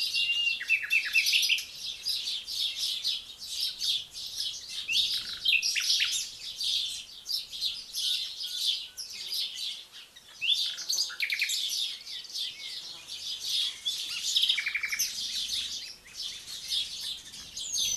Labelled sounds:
House Sparrow (Passer domesticus)